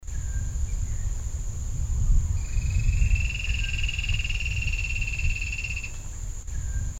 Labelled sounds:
Guianan Streaked Antwren (Myrmotherula surinamensis)
- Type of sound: song
- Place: Iwokrama forest, Atta entrance road, Guyana
- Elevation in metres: 100
- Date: 2012-01-16 11:00